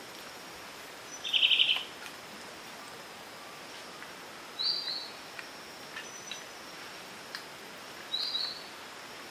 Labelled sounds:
Violaceous Euphonia (Euphonia violacea)
- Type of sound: song
- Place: Taquaral de Goiás, Taquaral de Goiás, Goiás, Brazil
- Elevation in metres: 750
- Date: 2021-12-17 7:59